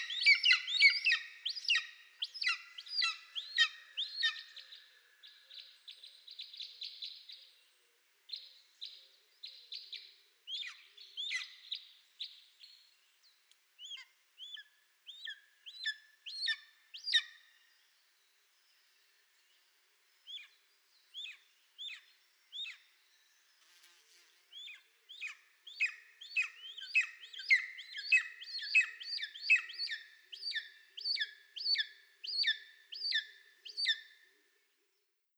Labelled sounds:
Golden Eagle (Aquila chrysaetos)
- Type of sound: begging call